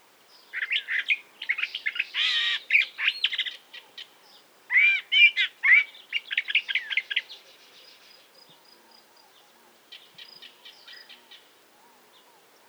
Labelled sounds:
Crissal Thrasher (Toxostoma crissale)
- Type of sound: song